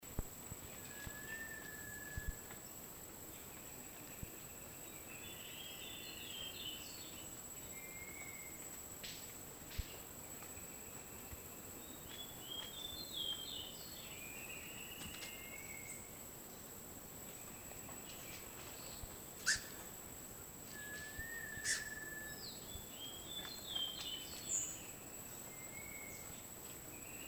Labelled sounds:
Little Tinamou (Crypturellus soui)
- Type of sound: song
- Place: 17km NW Pedro Vicente Maldonado, Pichincha, Ecuador
- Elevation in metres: 370
- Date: 1997-07-12 09:45
- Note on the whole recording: Natural song of unseen bird in dense understory